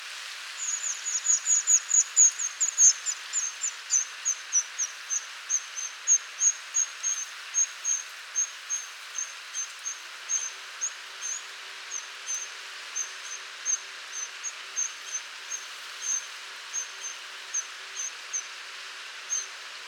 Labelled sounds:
Brown Dipper (Cinclus pallasii)
- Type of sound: begging call
- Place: Qijiawan River, Taiwan
- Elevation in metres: 1900
- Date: 2020-01-20 16:00